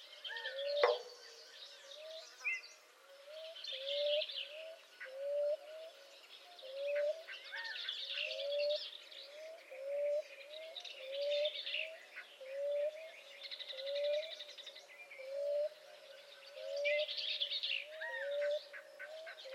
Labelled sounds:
Common Ground Dove (Columbina passerina)
- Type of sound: song